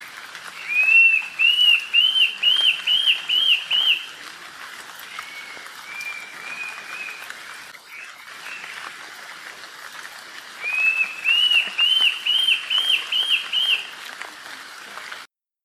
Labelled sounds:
Tufted Antshrike (Mackenziaena severa)
- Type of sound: song
- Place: Barão de Cocais, Barão de Cocais, Minas Gerais, Brazil
- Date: 2016-01-18